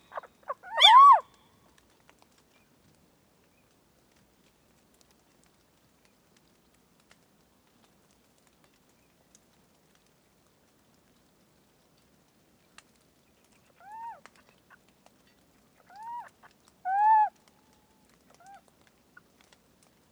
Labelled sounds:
Little Owl (Athene noctua)
- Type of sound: call